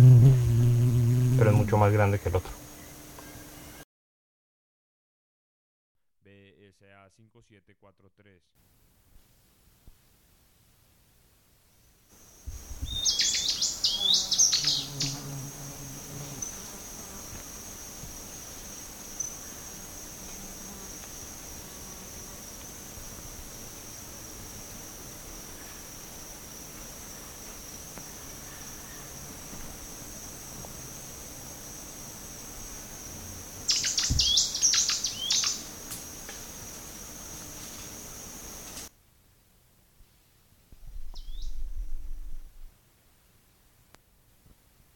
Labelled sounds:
Forest Elaenia (Myiopagis gaimardii)